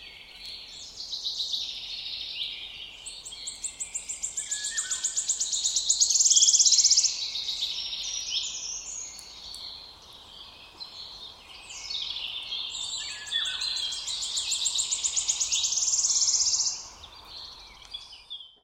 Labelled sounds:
Wood Warbler (Phylloscopus sibilatrix)
- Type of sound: song